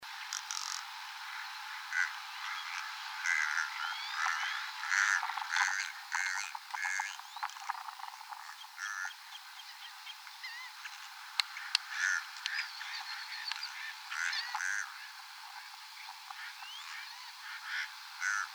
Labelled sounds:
Tamaulipas Crow (Corvus imparatus)
- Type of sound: call
- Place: Brownsville City Landfill, TX, United States
- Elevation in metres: 5
- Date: 1988-02-15
- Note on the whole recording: Natural vocalizations from one of several birds at waste disposal area